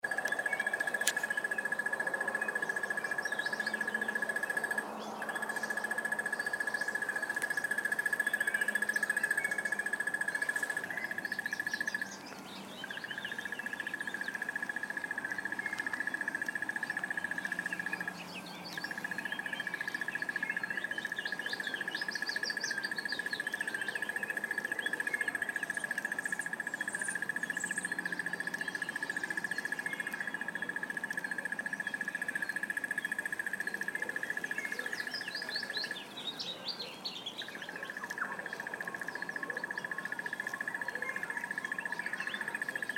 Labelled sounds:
Crested Barbet (Trachyphonus vaillantii)
- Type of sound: song
- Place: Bulawayo, Bulawayo, Bulawayo Province, Zimbabwe
- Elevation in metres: 1400
- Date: 2019-10-19 07:00
- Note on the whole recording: in the semi forested patch of suburban area of the camp